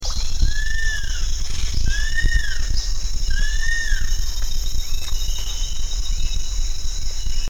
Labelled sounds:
Long-billed Woodcreeper (Nasica longirostris)
- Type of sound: song
- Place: Explornapo Lodge, Napo River, Loreto, Peru
- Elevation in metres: 200
- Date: 2005-07-23 6:00